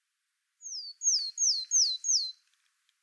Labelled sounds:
Willow Tit (Poecile montanus)
- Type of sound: song
- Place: Lelystad, Lelystad, Flevoland, Netherlands
- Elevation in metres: 0
- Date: 2014-03-09 17:23